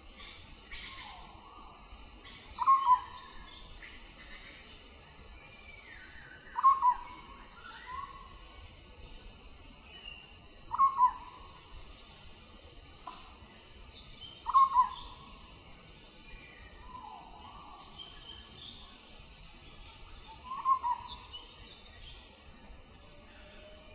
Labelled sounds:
Sunda Scimitar Babbler (Pomatorhinus bornensis)
- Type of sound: song